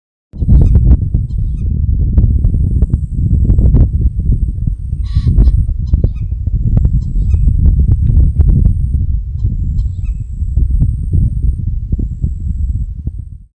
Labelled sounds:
White-tailed Lapwing (Vanellus leucurus)
- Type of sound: call
- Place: Comacchio, Provincia di Ferrara, Emilia-Romagna, Italy
- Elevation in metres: 0
- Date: 2018-05-12 17:00